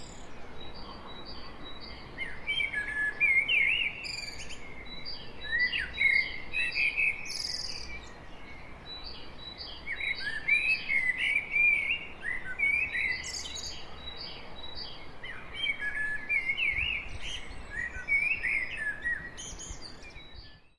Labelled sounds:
Common Blackbird (Turdus merula)
- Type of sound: song